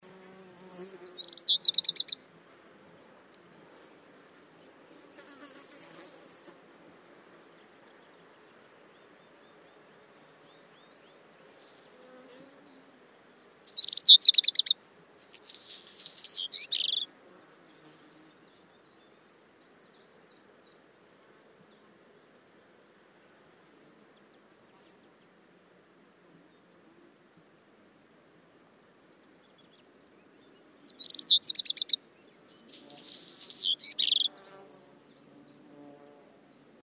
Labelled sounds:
Black Redstart (Phoenicurus ochruros)
- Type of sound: song
- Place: Borzonasca, Città Metropolitana di Genova, Liguria, Italy
- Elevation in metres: 1500
- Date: 2019-06-13 11:00